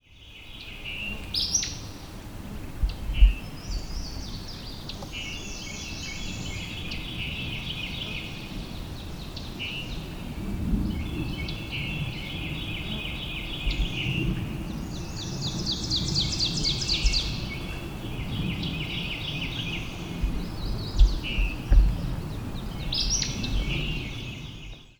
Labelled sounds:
Acadian Flycatcher (Empidonax virescens)
- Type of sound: song
- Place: Nada Tunnel, Red River Gorge, Kentucky, United States
- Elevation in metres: 380
- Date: 2018-05-04 8:45